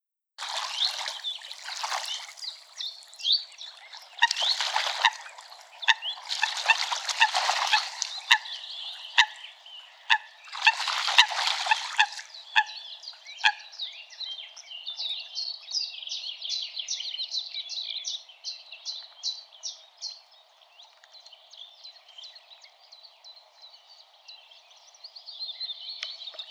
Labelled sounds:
Eurasian Coot (Fulica atra)
- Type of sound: alarm call
- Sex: male
- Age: adult
- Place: Tchořovice, Strakonice, Jihočeský kraj, Czech Republic
- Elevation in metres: 460
- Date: 2021-04-25 10:30